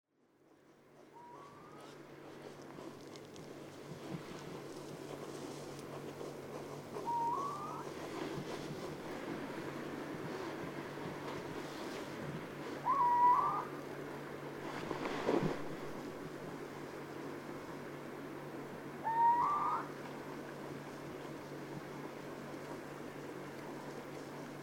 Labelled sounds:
Little Owl (Athene noctua)
- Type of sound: begging call, call
- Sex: female, male
- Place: Rhodes (near Lindos), Southern Aegean, Egeo, Greece
- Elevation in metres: 40
- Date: 2016-03-26 23:30